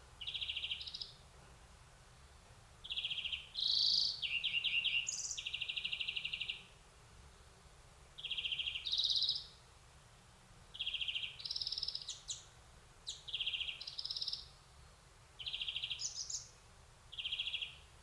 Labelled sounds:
European Greenfinch (Chloris chloris)
- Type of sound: song